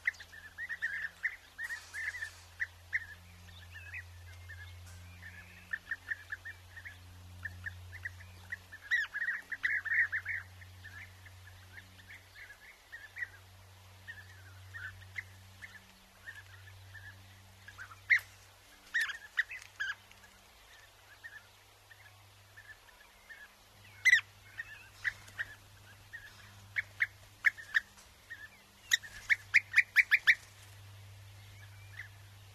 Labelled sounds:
European Bee-eater (Merops apiaster)